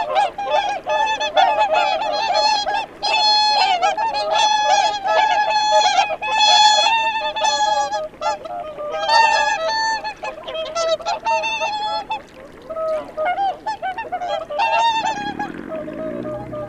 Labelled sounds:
Whooper Swan (Cygnus cygnus)
- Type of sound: song